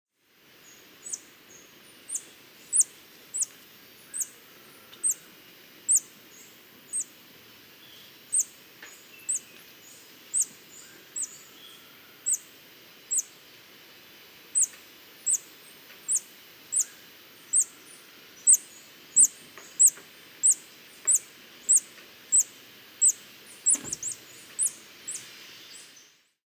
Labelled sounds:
White-necked Jacobin (Florisuga mellivora)
- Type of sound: song